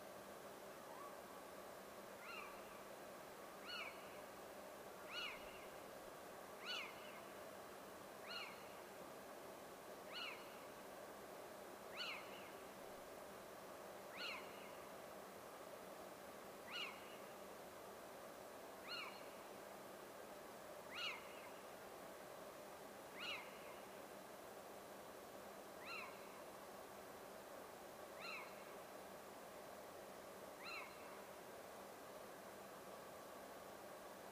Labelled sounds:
Little Owl (Athene noctua)
- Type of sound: call
- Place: Lattes, Hérault, Occitanie, France
- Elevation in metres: 10
- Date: 2020-04-13 02:00